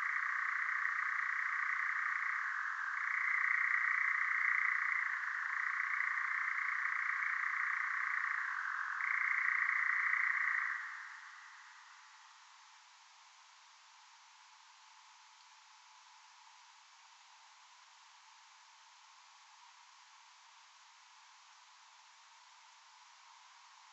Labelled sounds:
European Nightjar (Caprimulgus europaeus)
- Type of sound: song